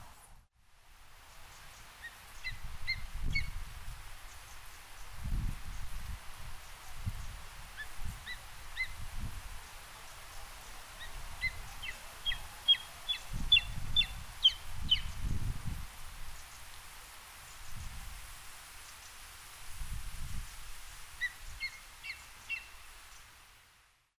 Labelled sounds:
Greater Spotted Eagle (Clanga clanga)
- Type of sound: call